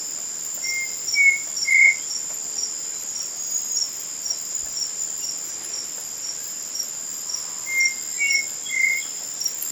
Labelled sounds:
Pheasant Cuckoo (Dromococcyx phasianellus)
- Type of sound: song
- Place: Estreito, Maranhão Fazenda Monte pio, Brazil
- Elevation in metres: 240
- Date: 2019-07-15 17:25